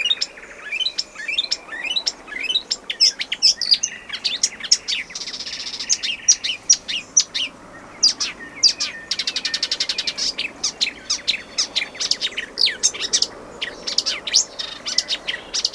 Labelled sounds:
Marsh Warbler (Acrocephalus palustris)
- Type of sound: song